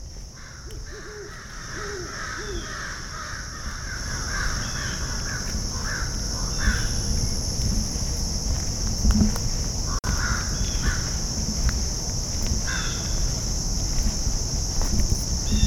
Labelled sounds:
Great Horned Owl (Bubo virginianus)
- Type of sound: call
- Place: Edison, Middlesex County, New Jersey, United States
- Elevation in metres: 20
- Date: 2020-09-11 07:30
- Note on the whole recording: Hardwood Forest, Being mobbed by American Crows